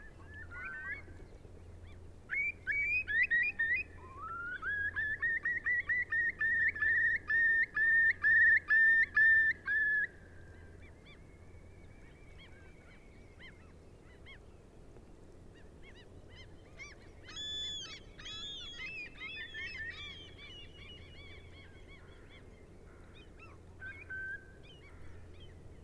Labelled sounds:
Eurasian Curlew (Numenius arquata)
- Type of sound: call, flight call, song
- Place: Dervaig, Argyll and Bute, United Kingdom
- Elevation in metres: 0
- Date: 2015-04-16 06:00
- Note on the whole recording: Curlew calls soundscape ... not filtered ... parabolic ... background noise